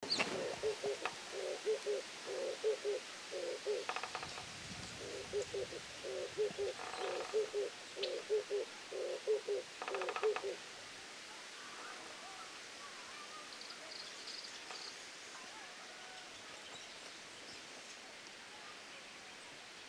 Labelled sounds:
Red-eyed Dove (Streptopelia semitorquata)
- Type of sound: song
- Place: Nature's Prime Island, Lake Bunyonyi, Kigezi District, Uganda
- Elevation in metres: 1965
- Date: 2010-06-30 18:31
- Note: display song male, same bird as 64966xc; probably this location